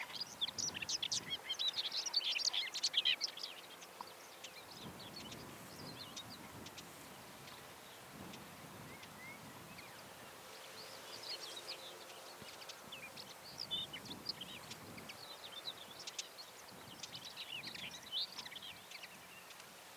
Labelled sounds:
Common Whitethroat (Curruca communis)
- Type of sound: alarm call, call, song
- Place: Knockadoon Head, County Cork, Ireland
- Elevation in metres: 30
- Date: 2018-05-18 17:10
- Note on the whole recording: Tacking calls from two birds, followed by very close 'ecstatic song' as a male flew in and aggressive calls heard when two birds actually started to physically fight. High pass filter applied below 1kHz